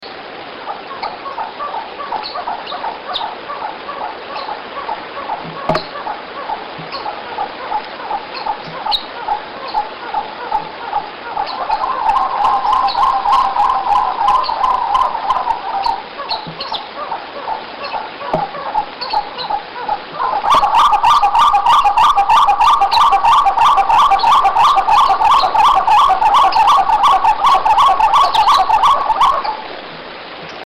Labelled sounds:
Spot-winged Wood Quail (Odontophorus capueira)
- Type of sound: song
- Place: Gleba maior Reserva Biológica Estadual do Sassafrás, Doutor Pedrinho, Santa Catarina, Brazil
- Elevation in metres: 920
- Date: 2007-08-25